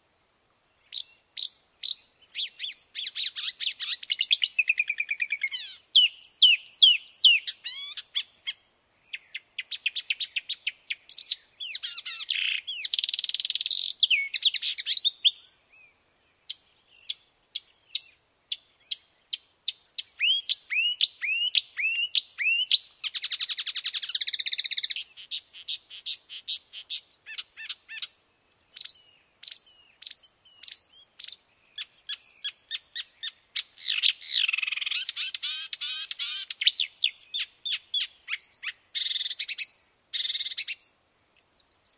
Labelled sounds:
Marsh Warbler (Acrocephalus palustris)